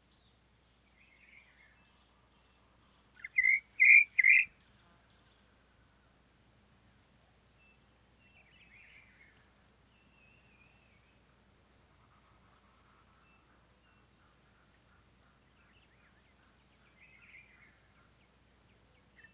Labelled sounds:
Plain Thornbird (Phacellodomus inornatus)
- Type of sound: song